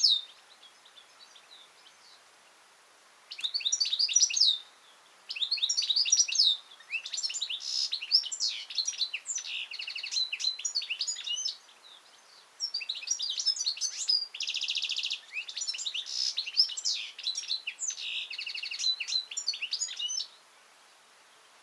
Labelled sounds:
European Goldfinch (Carduelis carduelis)